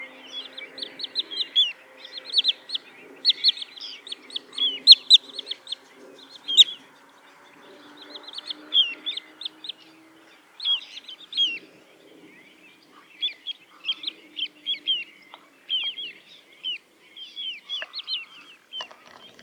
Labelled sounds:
Wood Sandpiper (Tringa glareola)
- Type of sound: flight call
- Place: Vauvert, Gard, Occitanie, France
- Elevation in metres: 0
- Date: 2017-07-29 08:00